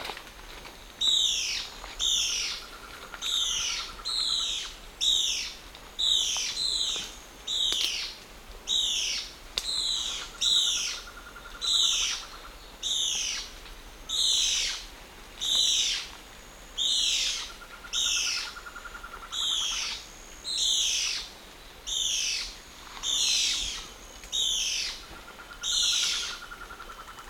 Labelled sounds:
Black-spotted Bare-eye (Phlegopsis nigromaculata)
- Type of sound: call
- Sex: female, male
- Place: Palestina, Baures, Itenez, Beni Department, Bolivia
- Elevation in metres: 170
- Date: 2020-11-03 14:06
- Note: male and female communicating